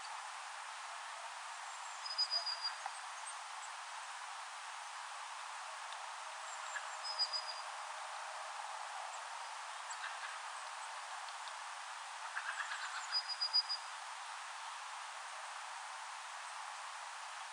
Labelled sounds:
Eurasian Blue Tit (Cyanistes caeruleus)
- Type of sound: call